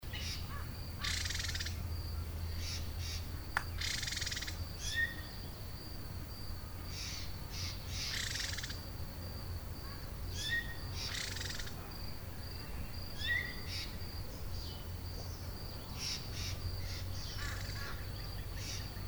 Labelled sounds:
Collared Palm Thrush (Cichladusa arquata)
- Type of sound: call
- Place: Mahove Tent Camp, Gonarezhou National Park, Zimbabwe
- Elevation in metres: 170
- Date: 2016-06-29 05:30
- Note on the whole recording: A mix of alarm growls, chatters and single note whistles